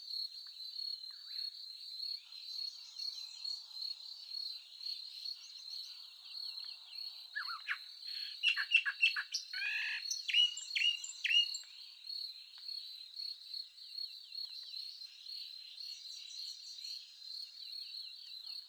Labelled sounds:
Blue Mockingbird (Melanotis caerulescens)